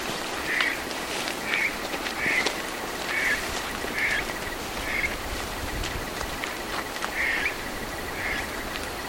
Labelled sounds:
Sulawesi Masked Owl (Tyto rosenbergii)
- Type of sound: call
- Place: Gunung Ambang, Sulawesi, Indonesia
- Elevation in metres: 1300
- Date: 2014-09-13 17:00